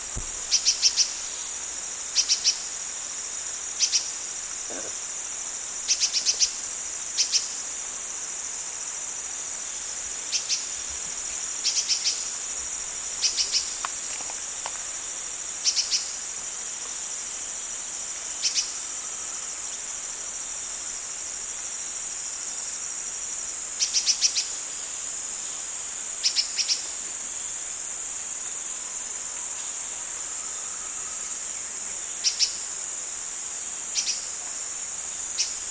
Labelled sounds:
Little Spiderhunter (Arachnothera longirostra)
- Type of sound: call
- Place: Tabin Wildlife Preserve, Lahad Datu, Sabah, Malaysia
- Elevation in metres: 280
- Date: 2013-08-24 10:00